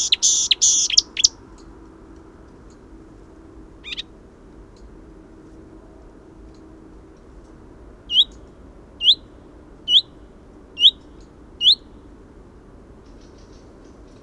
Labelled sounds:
Marsh Warbler (Acrocephalus palustris)
- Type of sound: song